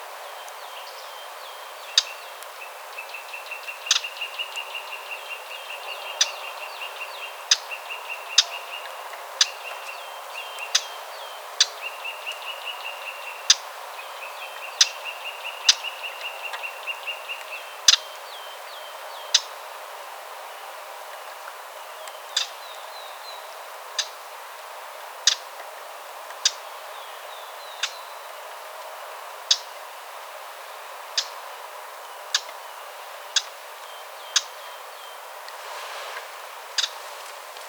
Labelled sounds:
Lesser Whitethroat (Curruca curruca)
- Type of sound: call
- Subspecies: blythi
- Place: Baikal Ringing Station, Tankhoy, Irkutsk, Russian Federation
- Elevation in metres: 440
- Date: 2018-05-19 17:55